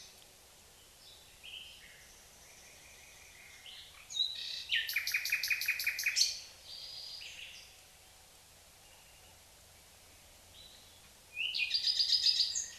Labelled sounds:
Common Nightingale (Luscinia megarhynchos)
- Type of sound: song